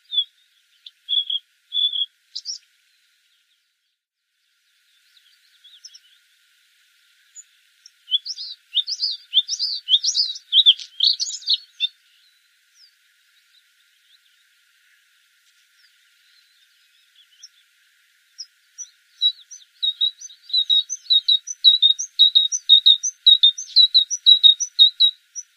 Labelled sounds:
Bluethroat (Luscinia svecica)
- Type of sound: song